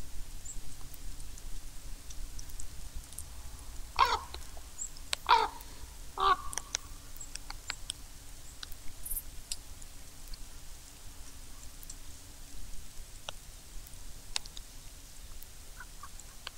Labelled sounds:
Northern Raven (Corvus corax)
- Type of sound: call